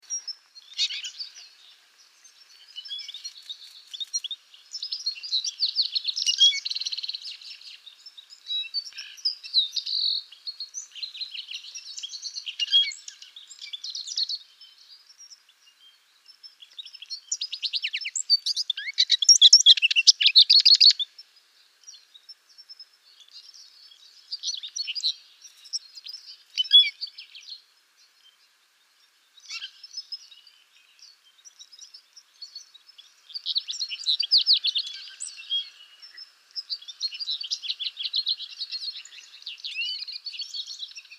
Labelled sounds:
Lawrence's Goldfinch (Spinus lawrencei)
- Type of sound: call, imitation, song
- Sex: male
- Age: adult
- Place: Mike's Sky Rancho, Sierra San Pedro Martir, Baja California, Mexico
- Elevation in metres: 1200
- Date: 2021-05-17 18:21
- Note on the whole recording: multiple birds singing out of many present